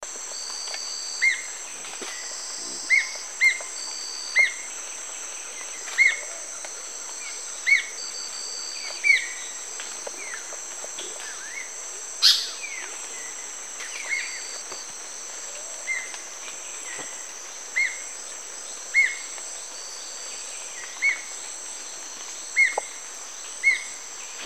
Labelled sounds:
Golden Monarch (Carterornis chrysomela)
- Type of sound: call
- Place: Biak, Indonesia
- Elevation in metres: 70
- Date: 2019-08-22 07:24